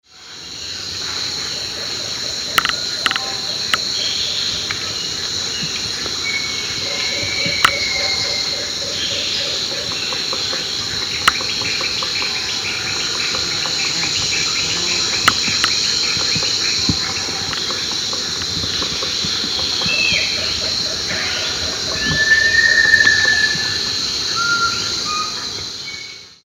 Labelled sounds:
Lemon-throated Barbet (Eubucco richardsoni)
- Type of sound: song
- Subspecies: richardsoni
- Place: Napo: El Para, E of Archidona, Ecuador
- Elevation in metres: 750
- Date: 2000-02-28 09:30